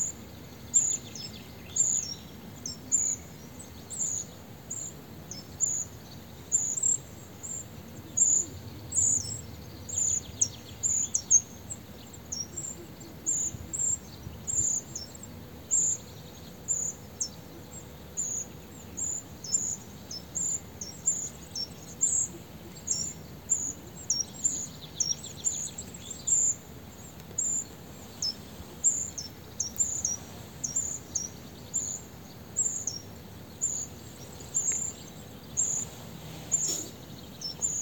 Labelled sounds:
Short-toed Treecreeper (Certhia brachydactyla)
- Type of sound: call